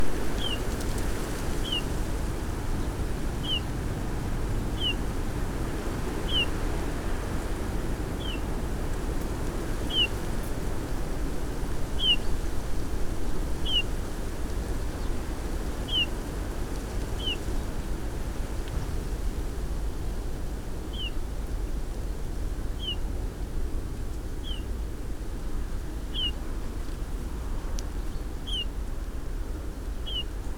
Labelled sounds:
Eurasian Bullfinch (Pyrrhula pyrrhula)
- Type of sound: call
- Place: Ryedale District (near Helperthorpe), North Yorkshire, England, United Kingdom
- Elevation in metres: 80
- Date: 2011-10-29 08:50